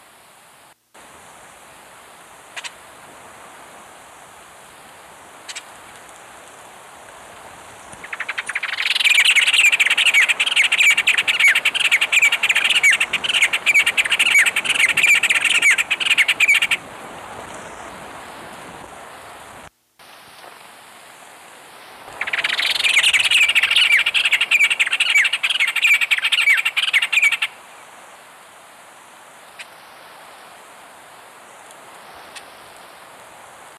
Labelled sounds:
White-rumped Tanager (Cypsnagra hirundinacea)